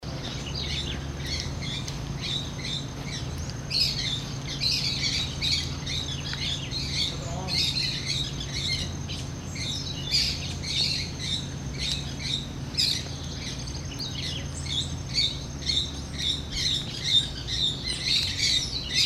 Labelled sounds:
Maroon-tailed Parakeet (Pyrrhura melanura)
- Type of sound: call
- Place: Pichincha: Reserva Natural Kapari, San Miguel de los Bancos, Ecuador
- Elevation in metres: 1000
- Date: 2021-05-16 08:34
- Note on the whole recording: Calls of 18 birds feeding